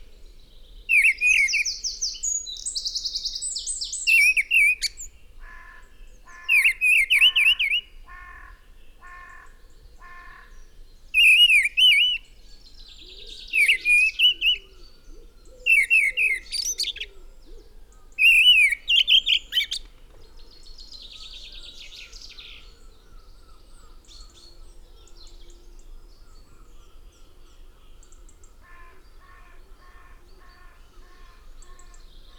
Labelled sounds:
Mistle Thrush (Turdus viscivorus)
- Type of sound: song